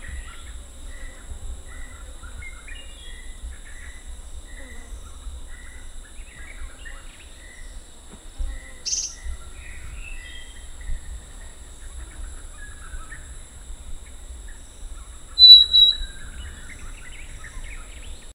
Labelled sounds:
Green Hylia (Hylia prasina)